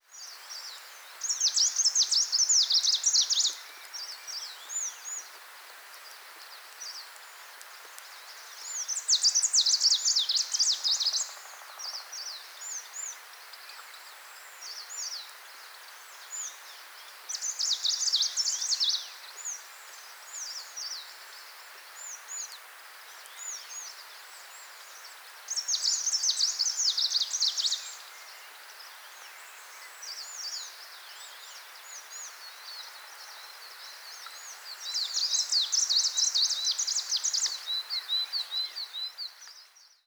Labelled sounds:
Greenish Warbler (Phylloscopus trochiloides)
- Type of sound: song
- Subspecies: viridanus
- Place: Balshoye Almatinskyi Ozera and further down to Almaty, Kazakhstan
- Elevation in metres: 2600
- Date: 2023-06-13 07:30